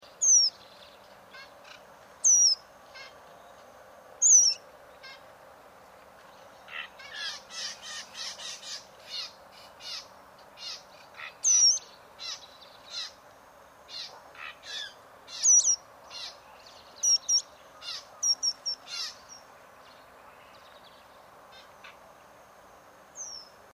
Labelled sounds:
Eurasian Penduline Tit (Remiz pendulinus)
- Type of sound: call
- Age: juvenile
- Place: Embassament d'Utxesa-Secà, Segrià, Catalunya, Spain
- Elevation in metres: 150
- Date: 2016-08-15 08:33
- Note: flock of juveniles, in background calls of a young and an adult great reed warbler